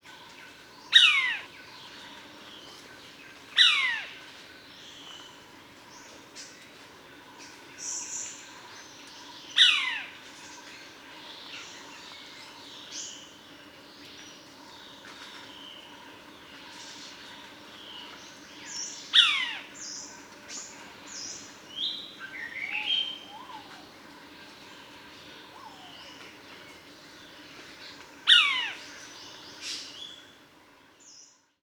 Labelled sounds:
Bar-bellied Pitta (Hydrornis elliotii)
- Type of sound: call
- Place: Cat Tien National Park, Cochinchina, Vietnam
- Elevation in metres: 70
- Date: 2013-01-02 07:49